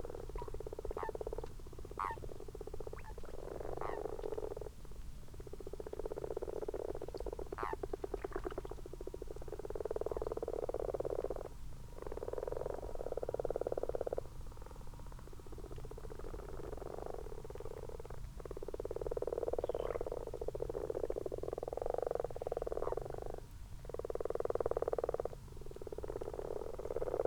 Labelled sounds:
Common Frog (Rana temporaria)
- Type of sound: advertisement call